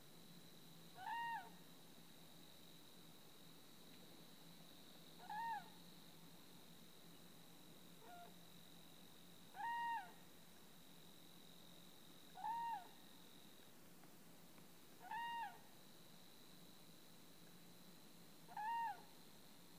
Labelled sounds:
Common Crane (Grus grus)
- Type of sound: call
- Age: adult
- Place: Uckermark (near Schöneberg), Brandenburg, Germany
- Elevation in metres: 40
- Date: 2022-04-17 21:30